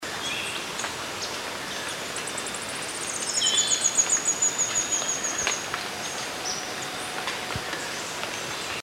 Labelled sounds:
Ash-browed Spinetail (Cranioleuca curtata)
- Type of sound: song
- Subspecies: cisandina
- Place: Napo: Napo Galeras, Ecuador
- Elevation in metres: 1175
- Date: 2005-04-04 08:00